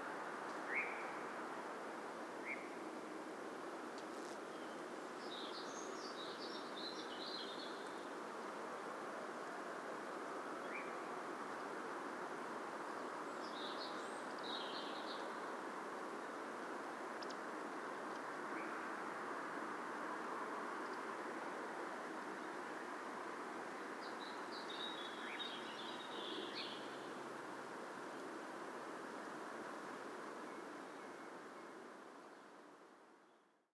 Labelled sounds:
European Nightjar (Caprimulgus europaeus)